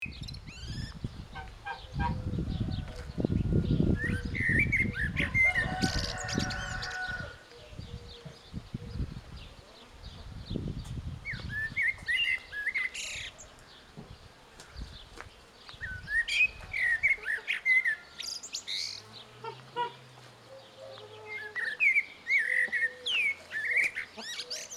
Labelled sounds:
Common Blackbird (Turdus merula)
- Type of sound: song
- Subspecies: merula
- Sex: male
- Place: Toky, Pidvolochys'kyi district, Ternopil's'ka oblast, Ukraine
- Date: 2016-05-31 15:32